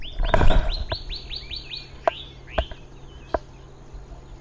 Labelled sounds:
Red-faced Cisticola (Cisticola erythrops)
- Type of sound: call
- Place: Wild Fig Farm, Wild Fig Country Estate, South Africa
- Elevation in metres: 900
- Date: 2018-12-29 08:00
- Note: Calling from a thickly wooded gully